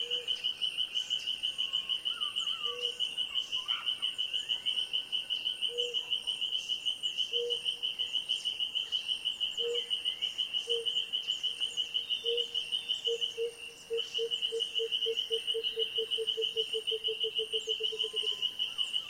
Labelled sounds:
Blue-headed Wood Dove (Turtur brehmeri)
- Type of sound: song
- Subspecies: infelix
- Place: Parc National d'Azagny, Ivory Coast
- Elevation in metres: 10
- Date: 2016-07-05 07:50